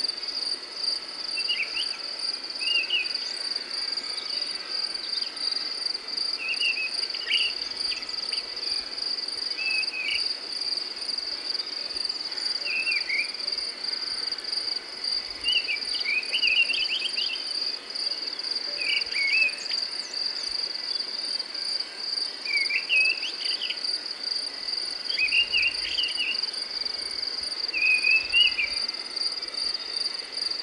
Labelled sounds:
Mistle Thrush (Turdus viscivorus)
- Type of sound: song